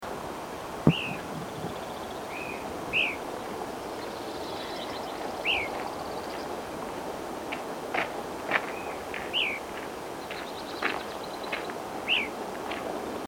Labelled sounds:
Chilean Elaenia (Elaenia chilensis)
- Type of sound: call
- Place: El Chaltén, Lago Argentino Department, Santa Cruz, Argentina
- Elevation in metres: 420
- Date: 2020-01-05 17:00